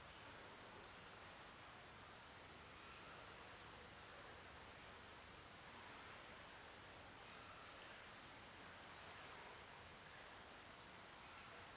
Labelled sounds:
Tawny Owl (Strix aluco)